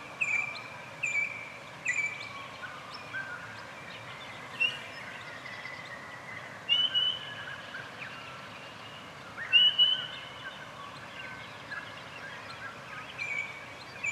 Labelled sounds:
Noisy Miner (Manorina melanocephala)
- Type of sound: dawn song